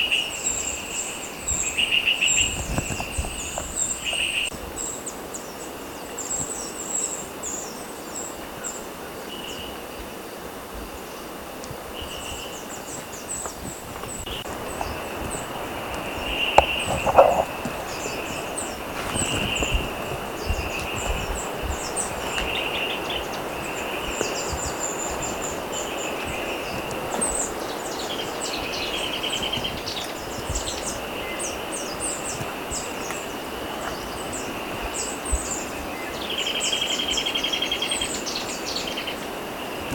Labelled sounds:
Chestnut-faced Babbler (Zosterornis whiteheadi)
- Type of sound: call